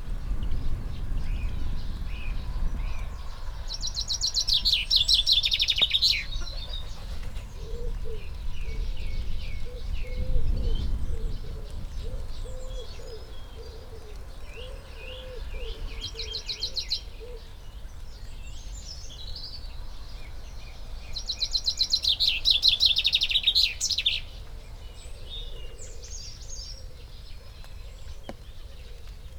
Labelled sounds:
Common Chaffinch (Fringilla coelebs)